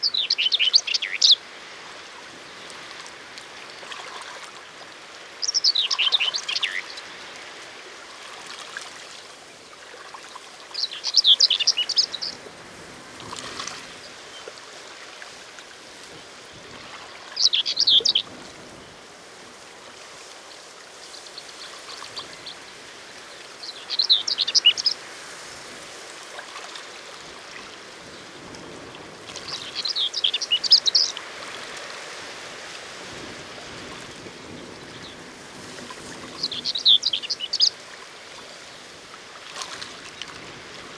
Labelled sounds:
Common Whitethroat (Curruca communis)
- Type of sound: song
- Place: Lesvos, Northern Aegean, Egeo, Greece
- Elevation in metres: 0
- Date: 2016-05-30 13:00